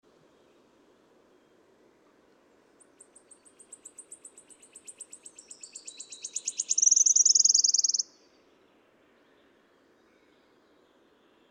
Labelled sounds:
Wood Warbler (Phylloscopus sibilatrix)
- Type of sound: song
- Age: adult
- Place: Hjälstaviken Nature reserve, Håbo Municipality, Uppsala län, Sweden
- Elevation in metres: 10
- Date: 2022-05-13 06:00
- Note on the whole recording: Recorded with Telinga parabola and Zoom H5 recorder. Bird about 10-15m away